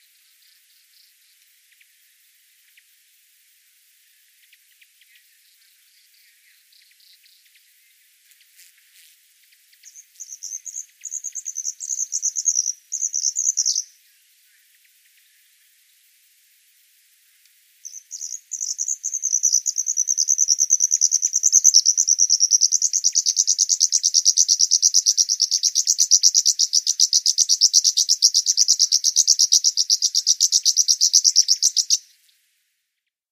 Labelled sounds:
Cyprus Wheatear (Oenanthe cypriaca)
- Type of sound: song